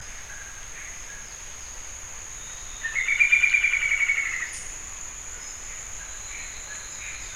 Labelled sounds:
Dusky Antbird (Cercomacroides tyrannina)
- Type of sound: song
- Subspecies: saturatior
- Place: Rio Grande area, Bolivar, Venezuela
- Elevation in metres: 100
- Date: 2003-08-06 08:00
- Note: ID certainty 100%. (Archiv. tape 176 side B track 24 seq. A)